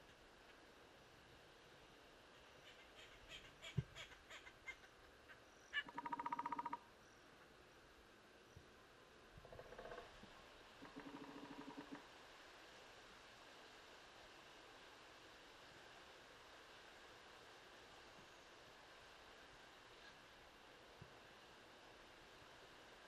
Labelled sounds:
Acorn Woodpecker (Melanerpes formicivorus)